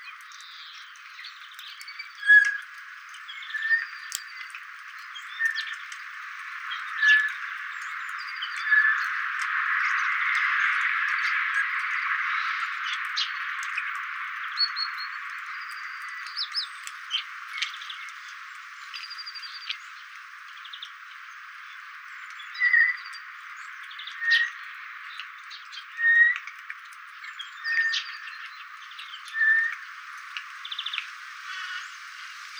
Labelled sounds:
Eurasian Jay (Garrulus glandarius)